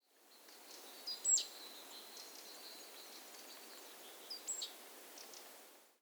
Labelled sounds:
Great Tit (Parus major)
- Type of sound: call, mimicry/imitation
- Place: Rheindelta - Rheinholz, Gaißau, Vorarlberg, Austria
- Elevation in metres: 420
- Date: 2022-01-17 11:40
- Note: same bird as in XC697710